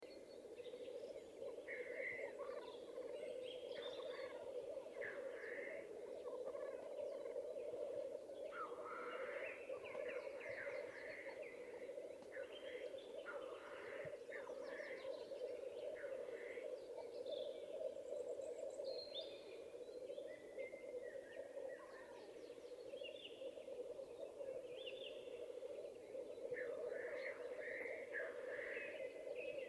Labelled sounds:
Black Grouse (Lyrurus tetrix)
- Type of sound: lekking/play
- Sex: male
- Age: adult
- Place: Stange, Innlandet, Norway
- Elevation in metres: 320
- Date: 2022-05-01 07:06
- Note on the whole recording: About 35 Black Grouses lekking on the ice cap of a lake